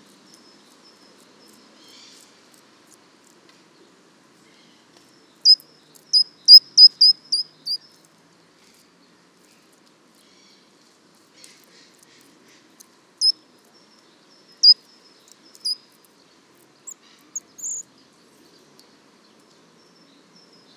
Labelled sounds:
Short-toed Treecreeper (Certhia brachydactyla)